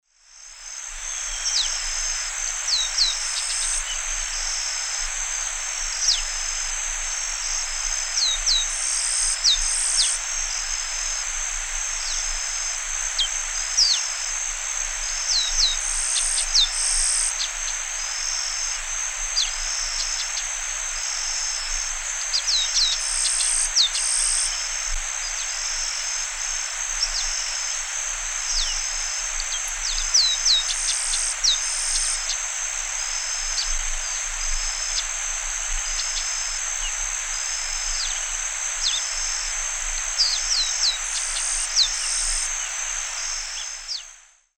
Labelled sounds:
Yellow-browed Sparrow (Ammodramus aurifrons)
- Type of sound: song
- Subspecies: aurifrons
- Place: Zamora-Chinchipe: Río Bombuscaro, Ecuador
- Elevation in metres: 975